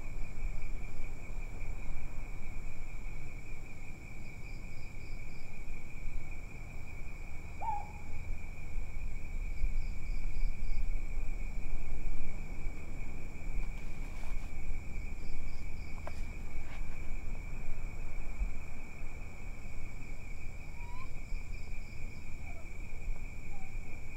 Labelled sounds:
Collared Scops Owl (Otus lettia)
- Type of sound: song